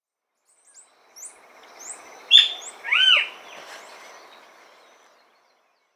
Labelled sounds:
Squirrel Cuckoo (Piaya cayana)
- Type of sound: song
- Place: Vereda la Victoria hacia Bello Horizonte, Tamara, Casanare, Colombia
- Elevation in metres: 550
- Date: 2015-03-25 06:40